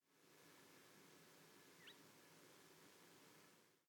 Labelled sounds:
Spotted Crake (Porzana porzana)
- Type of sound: nocturnal flight call
- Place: Baix Camp (near Riudecols), Tarragona, Catalunya, Spain
- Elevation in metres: 320
- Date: 2020-10-29 02:30